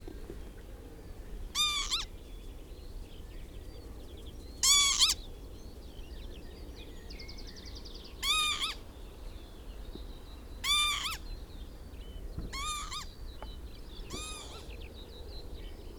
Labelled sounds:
Northern Lapwing (Vanellus vanellus)
- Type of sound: call, flight call
- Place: Ryedale District (near West Heslerton), North Yorkshire, England, United Kingdom
- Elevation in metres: 150
- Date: 2016-06-24 06:39